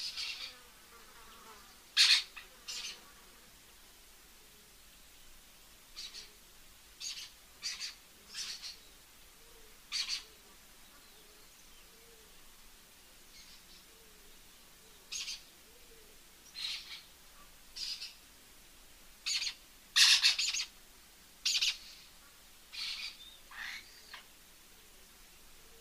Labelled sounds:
Lesser Kestrel (Falco naumanni)